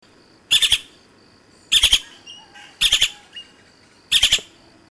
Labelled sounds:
Golden-cheeked Woodpecker (Melanerpes chrysogenys)
- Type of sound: song
- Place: San Francisco, Nayarit, Mexico
- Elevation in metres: 10
- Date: 1998-03-14